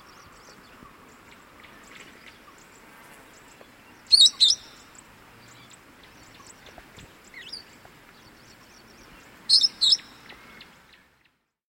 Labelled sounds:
Meyer's Parrot (Poicephalus meyeri)
- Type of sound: call